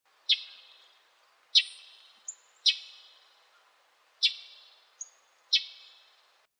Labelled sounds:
Northern Mockingbird (Mimus polyglottos)
- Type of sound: call
- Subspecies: polyglottos
- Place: Rio El Aguajo, near San Antonio de la Sierra, Baja Sur, Mexico
- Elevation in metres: 800
- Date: 2019-02-21 08:28